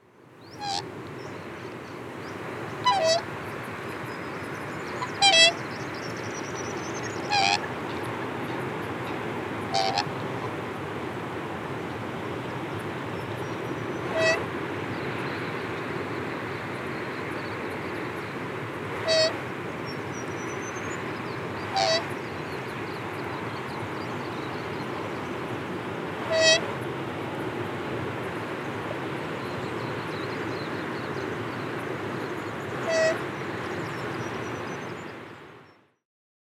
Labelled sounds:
Black Swan (Cygnus atratus)
- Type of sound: call
- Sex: female
- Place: Ansons Bay, Break O'Day Council, Tasmania, Australia
- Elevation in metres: 10
- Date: 2020-11-21 17:00